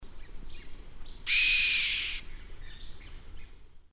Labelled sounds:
White-throated Woodpecker (Piculus leucolaemus)
- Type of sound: song
- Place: Serra dos Carajás. Road to Salobo, Brazil
- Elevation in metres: 700
- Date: 2002-01-31 17:13
- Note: terra firme forest - single bird foraging in a bare tree